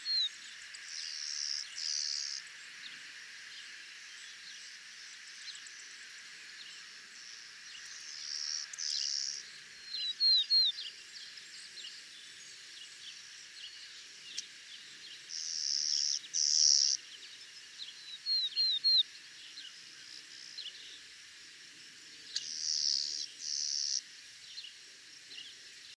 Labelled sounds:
Clay-colored Sparrow (Spizella pallida)
- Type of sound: song